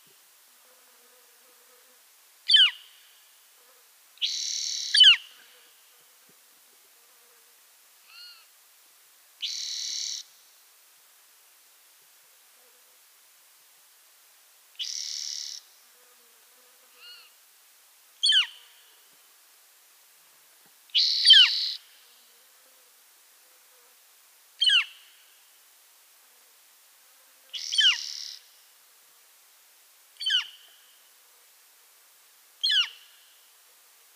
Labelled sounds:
Northern Flicker (Colaptes auratus)
- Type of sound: call